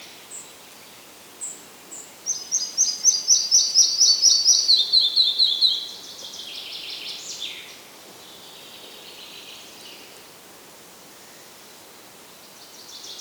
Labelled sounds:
Red-breasted Flycatcher (Ficedula parva)
- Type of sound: call, song
- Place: Westbarnim (near Mühlenbecker Land), Brandenburg, Germany
- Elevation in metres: 50
- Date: 2014-06-07 16:30